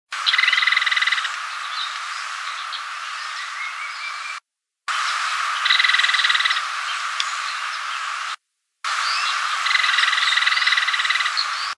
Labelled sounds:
Yellow Tyrannulet (Capsiempis flaveola)
- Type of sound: song
- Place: Fazenda Angelim, Ubatuba SP, Brazil
- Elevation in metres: 60
- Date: 1999-10-10 00:00